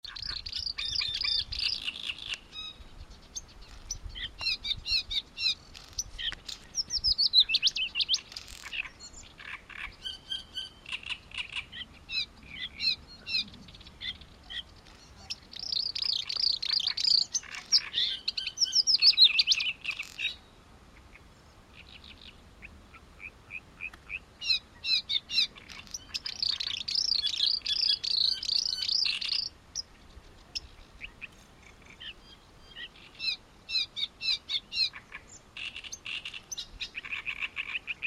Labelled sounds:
Bluethroat (Luscinia svecica)
- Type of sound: song
- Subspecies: volgae
- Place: Toky, Pidvolochys'kyi district, Ternopil's'ka oblast, Ukraine
- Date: 2014-05-25